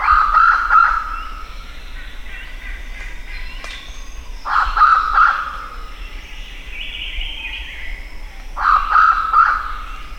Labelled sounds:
Grey Peacock-Pheasant (Polyplectron bicalcaratum)
- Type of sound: call